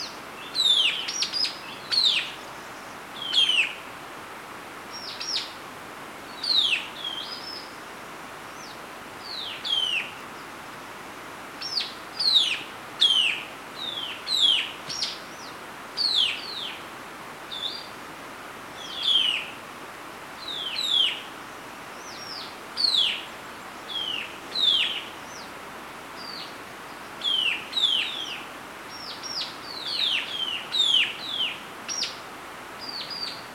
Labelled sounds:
White-capped Tanager (Sericossypha albocristata)
- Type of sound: call